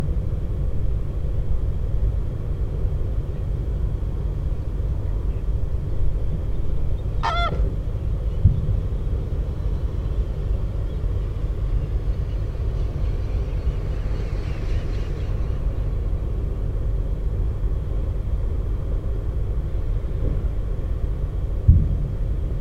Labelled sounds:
Greater Flamingo (Phoenicopterus roseus)
- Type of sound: nocturnal flight call
- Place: Devesa de L'Albufera, Valencia, Spain
- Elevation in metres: 0
- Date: 2022-06-24 02:30